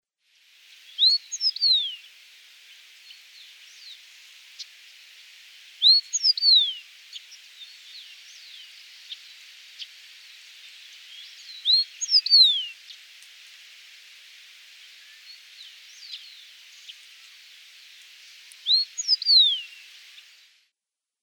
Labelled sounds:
Rufous-collared Sparrow (Zonotrichia capensis)
- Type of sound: Song
- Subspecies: costaricensis
- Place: Humedal Laguna del Neuta, Soacha, Cundinamarca, Colombia
- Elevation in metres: 2600
- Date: 2003-05-25